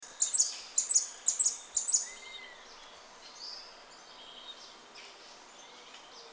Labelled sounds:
Azure-crowned Hummingbird (Saucerottia cyanocephala)
- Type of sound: song
- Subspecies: cyanocephala
- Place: 4 km southwest of La Joya de Santa María, Oaxaca, Mexico
- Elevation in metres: 190
- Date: 2015-04-01 16:26